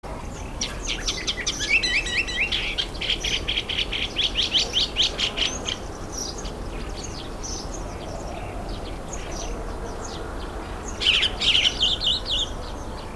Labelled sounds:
Daurian Starling (Agropsar sturninus)
- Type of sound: call, song
- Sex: male
- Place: Sibirtsevo, Chernigovskiy rayon, Primorskiy kray, Russian Federation
- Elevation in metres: 70
- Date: 2015-05-25 08:30